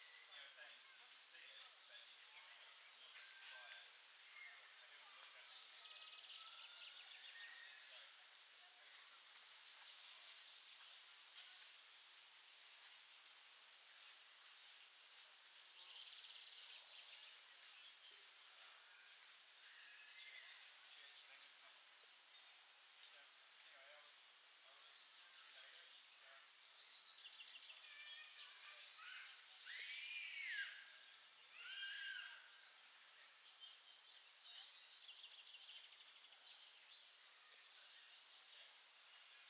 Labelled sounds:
Short-toed Treecreeper (Certhia brachydactyla)
- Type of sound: song
- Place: Jardin des Plantes, Paris, Île-de-France, France
- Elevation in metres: 40
- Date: 2019-05-18 11:00
- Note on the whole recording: Bird singing from a tree in a public park. Distance: <5m Equipment: Tascam DR-100MKIII + Sennheiser ME66/K6 + Rycote Super Softie Edits: -12dB high pass filter at 4900Hz